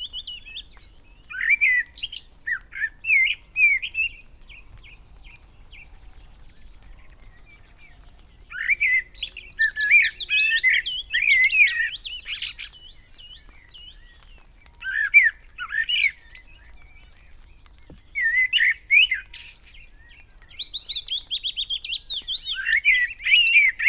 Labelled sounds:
Common Blackbird (Turdus merula)
- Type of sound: song